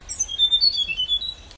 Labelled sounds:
Tickell's Blue Flycatcher (Cyornis tickelliae)
- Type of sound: call
- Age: adult
- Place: Baduraliya Bus Stand (near Kamburawala), Kalutara, Western Province, Sri Lanka
- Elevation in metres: 30
- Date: 2020-04-24 09:30